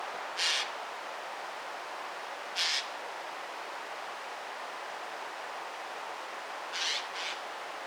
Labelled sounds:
Eurasian Jay (Garrulus glandarius)
- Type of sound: call
- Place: Cogne, Valle d'Aosta, Valle d'Aosta, Italy
- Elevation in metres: 1700
- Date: 2019-09-09 19:00